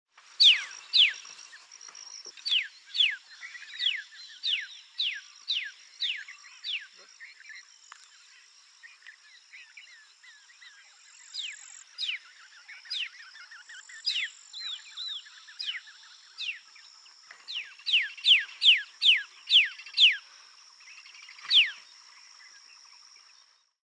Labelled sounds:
Striated Babbler (Argya earlei)
- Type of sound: call
- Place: Manas National Park, Assam, India
- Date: 2018-04-09 06:30